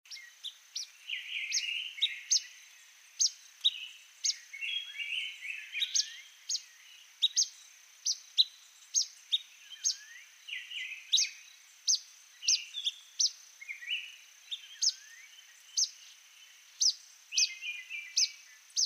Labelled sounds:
Yellow-bellied Flycatcher (Empidonax flaviventris)
- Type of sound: call
- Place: Campamento El Triunfo, Chiapas, Mexico
- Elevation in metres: 1900
- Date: 2015-03-25 17:30
- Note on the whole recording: calling as it came to a calling Hammond's Flycatcher, seemingly upset by its presence, but not actually driving it off; interval shortened after 1:03, after which it became less agitated and shifted to its other call note type after 1:56 or so; wintering bird